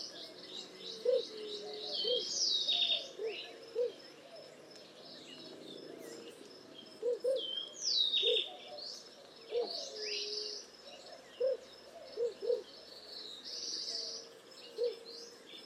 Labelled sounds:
Russet-crowned Motmot (Momotus mexicanus)